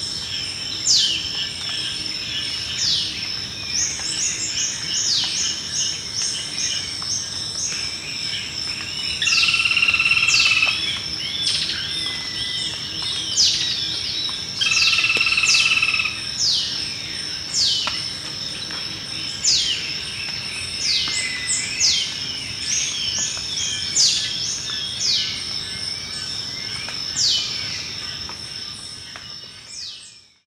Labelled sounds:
Olive-backed Foliage-gleaner (Automolus infuscatus)
- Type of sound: song